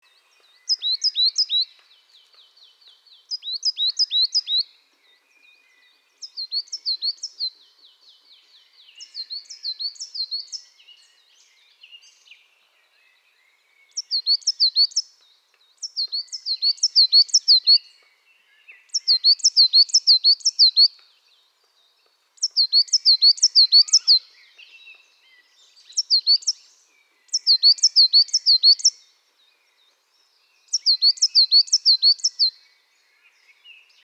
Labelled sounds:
Coal Tit (Periparus ater)
- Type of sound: song
- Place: La Piarre, Hautes-Alpes, Provence-Alpes-Côte d'Azur, France
- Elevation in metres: 1200
- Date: 2013-04-18 07:00